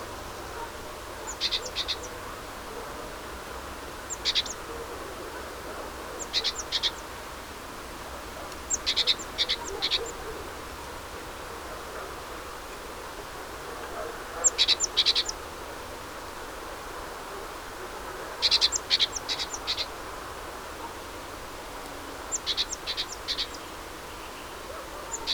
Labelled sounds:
Great Tit (Parus major)